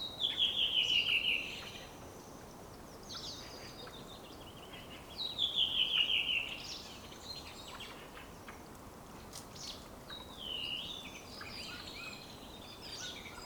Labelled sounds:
Redwing (Turdus iliacus)
- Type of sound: song